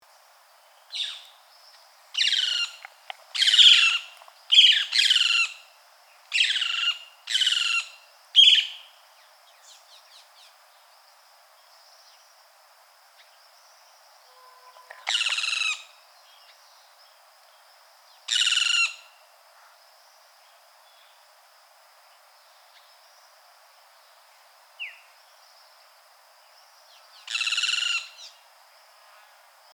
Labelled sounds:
Boat-billed Flycatcher (Megarynchus pitangua)
- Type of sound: call
- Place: Volcan Lakes, Chiriqui Province, Panama
- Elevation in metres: 1300
- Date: 2009-03-21 13:30